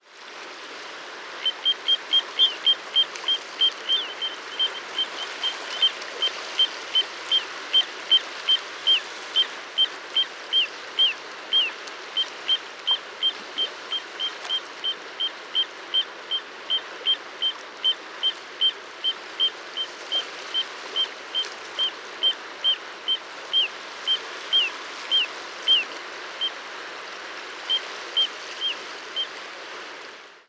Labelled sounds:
Little Ringed Plover (Charadrius dubius)
- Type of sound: alarm call, call
- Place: Hörnefors, Umeå, Västerbottens län, Sweden
- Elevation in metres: 10
- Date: 2018-06-26 19:30